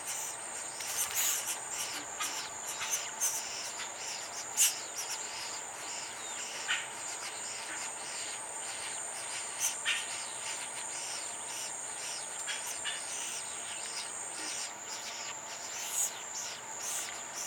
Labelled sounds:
Red-bellied Woodpecker (Melanerpes carolinus)